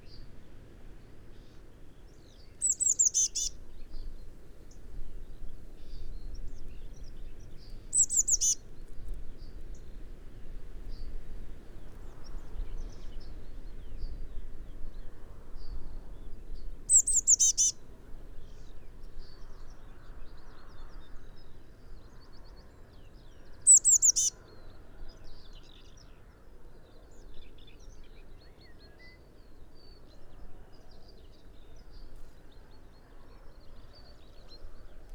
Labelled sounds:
Eurasian Blue Tit (Cyanistes caeruleus)
- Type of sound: call
- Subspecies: obscurus
- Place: Ryedale District (near Helperthorpe), North Yorkshire, England, United Kingdom
- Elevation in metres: 80
- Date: 2023-05-04 07:44